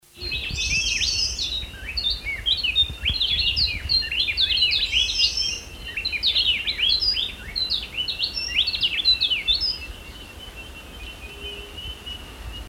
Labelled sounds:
Hermit Wood Wren (Henicorhina anachoreta)
- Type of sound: song
- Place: Magdalena: San Lorenzo ridge, Sierra Nevada de Santa Marta, Colombia
- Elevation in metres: 2600
- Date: 2007-02-12 06:12
- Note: Humid forest. Krabbe (2008) cut 8. Tape reference: B 608-612